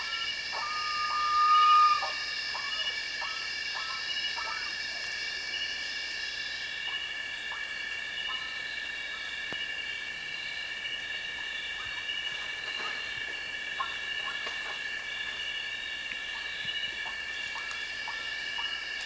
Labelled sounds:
Cauca Guan (Penelope perspicax)
- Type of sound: alarm call